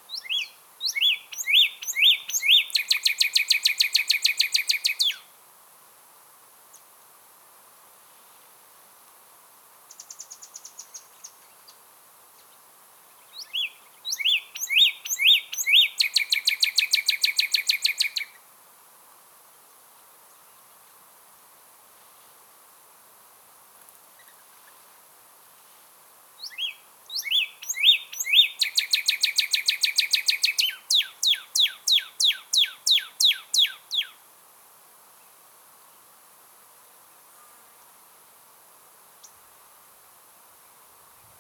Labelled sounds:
Northern Cardinal (Cardinalis cardinalis)
- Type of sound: song